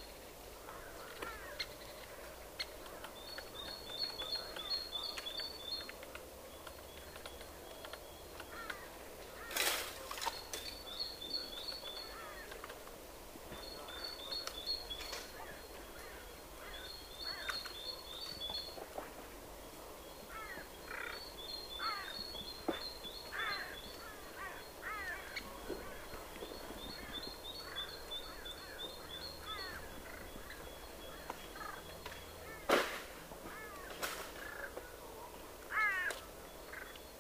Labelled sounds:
Lesser Spotted Woodpecker (Dryobates minor)
- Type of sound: call